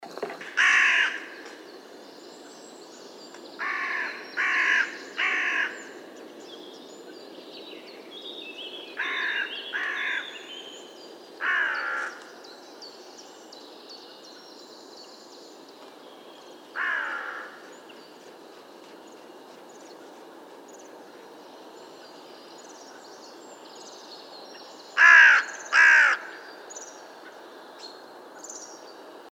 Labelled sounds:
Carrion Crow (Corvus corone)
- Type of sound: call
- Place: Meadow Nannhofen, Oberbayern, Bayern, Germany
- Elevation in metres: 550
- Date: 2018-04-22 08:00